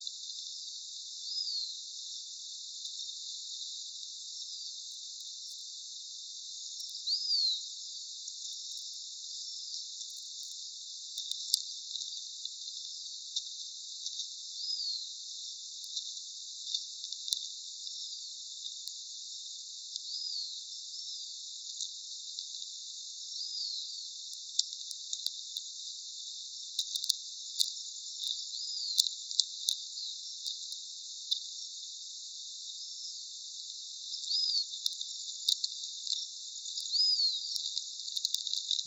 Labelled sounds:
White-tailed Nightjar (Hydropsalis cayennensis)
- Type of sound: song
- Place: 16 km w Barquisimeto, Venezuela
- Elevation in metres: 650
- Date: 2011-03-18 18:30